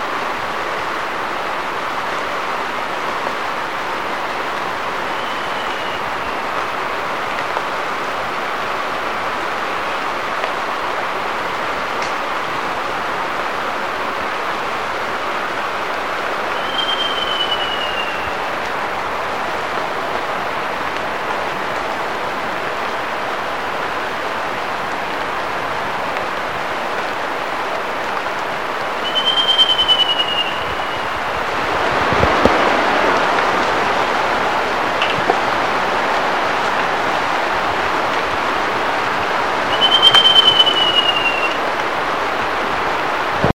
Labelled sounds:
Slaty-crowned Antpitta (Grallaricula nana)
- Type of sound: song